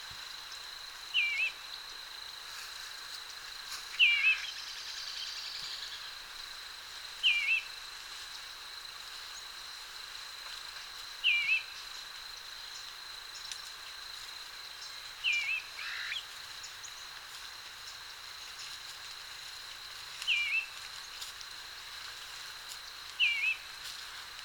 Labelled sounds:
Eastern Bluebird (Sialia sialis)
- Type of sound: call
- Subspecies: fulva
- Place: Аројо Секо, Xico, Veracruz, Mexico
- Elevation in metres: 1400
- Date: 2021-01-18 08:00